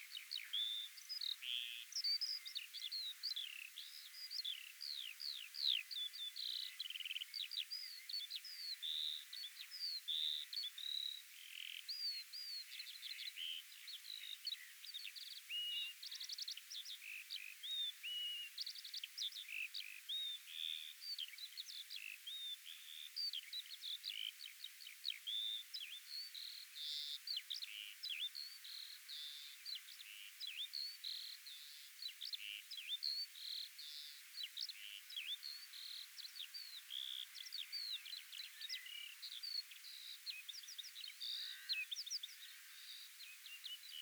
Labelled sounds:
Eurasian Skylark (Alauda arvensis)
- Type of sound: song